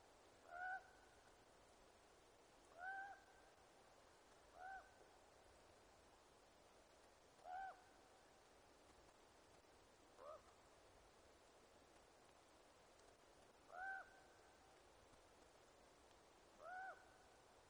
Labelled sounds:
Northern Raven (Corvus corax)
- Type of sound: call